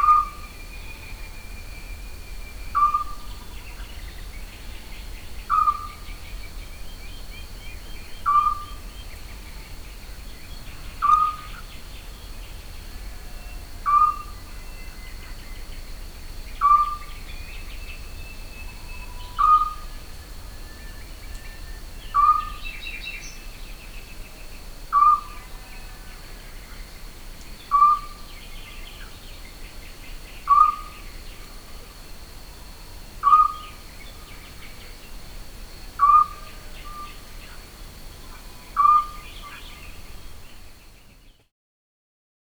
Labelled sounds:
Eurasian Scops Owl (Otus scops)
- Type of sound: song